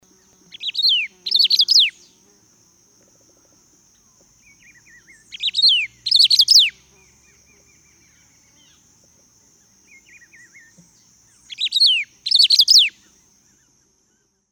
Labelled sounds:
Black-throated Saltator (Saltatricula atricollis)
- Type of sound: song
- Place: Guaraí, Tocantins, Brazil
- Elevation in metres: 260
- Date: 2002-02-05 07:49
- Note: Balne‡rio Hava’. Cerrado. Single bird on top of tree